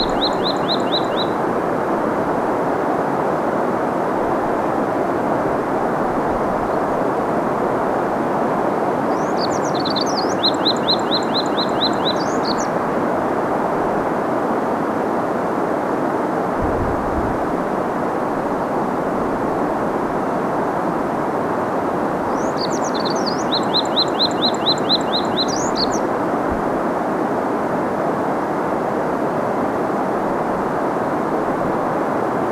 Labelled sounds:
Olive-backed Pipit (Anthus hodgsoni)
- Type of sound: song